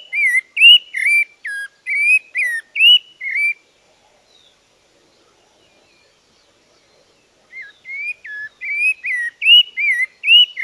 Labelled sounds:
Rufous-bellied Thrush (Turdus rufiventris)
- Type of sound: song